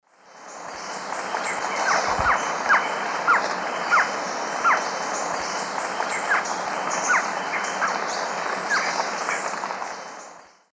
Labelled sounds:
White-streaked Antvireo (Dysithamnus leucostictus)
- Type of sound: call, calls
- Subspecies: leucostictus
- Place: Napo: Volcán Sumaco, Ecuador
- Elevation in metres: 1550